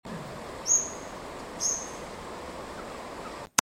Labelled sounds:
Black Berrypecker (Melanocharis nigra)
- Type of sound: call
- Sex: male
- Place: Varirata National Park, National Capital District, Papua New Guinea
- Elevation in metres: 850
- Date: 2013-07-30 12:00
- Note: The usual high-pitched contact call